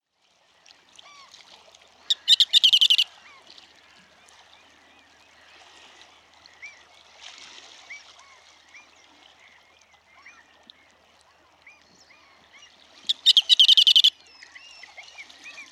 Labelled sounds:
Ruddy Turnstone (Arenaria interpres)
- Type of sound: call
- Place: Lövöbådan, Västerbottens län, Sweden
- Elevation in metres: 0
- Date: 2020-05-08 08:00